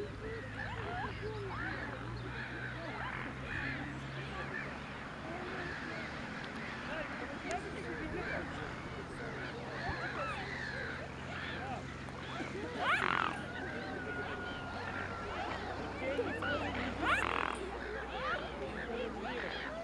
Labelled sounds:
Mute Swan (Cygnus olor)
- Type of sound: call